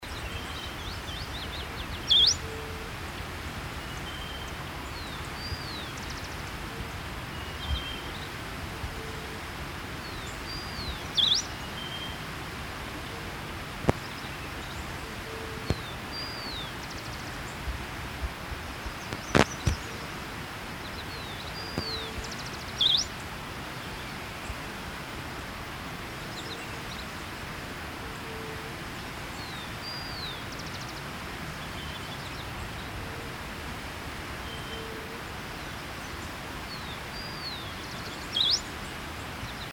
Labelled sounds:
Andean Tinamou (Nothoprocta pentlandii)
- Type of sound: song
- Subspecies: ambigua
- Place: Azuay: upper Yunguilla Valley, Ecuador
- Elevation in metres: 1650
- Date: 2008-03-12 09:00